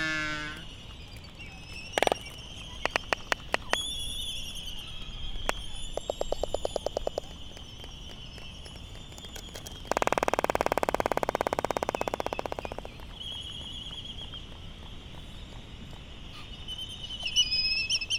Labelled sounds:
Laysan Albatross (Phoebastria immutabilis)